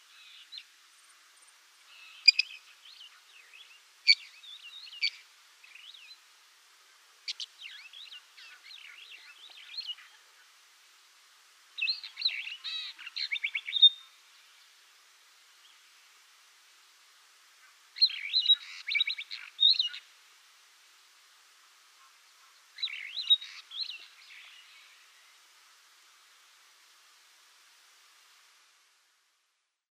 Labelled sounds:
Superb Starling (Lamprotornis superbus)
- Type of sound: call